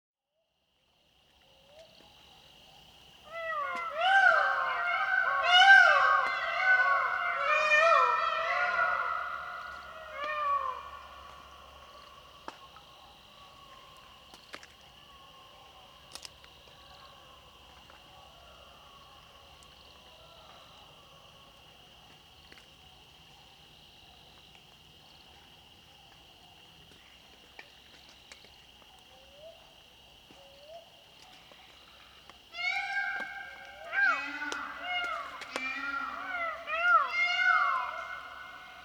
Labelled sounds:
Indian Peafowl (Pavo cristatus)
- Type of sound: song
- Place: Bardiya National Park, Bardiya, Lumbini Province, Nepal
- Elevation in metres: 170
- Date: 2023-02-26 02:30